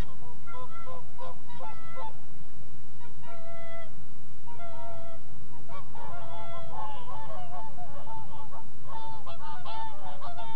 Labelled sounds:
Whooper Swan (Cygnus cygnus)
- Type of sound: nocturnal flight call